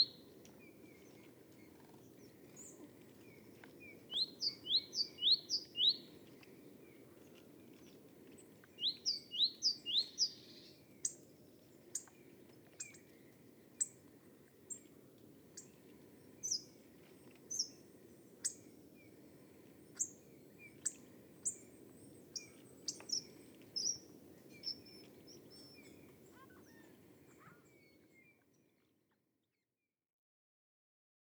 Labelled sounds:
Hawfinch (Coccothraustes coccothraustes)
- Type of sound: song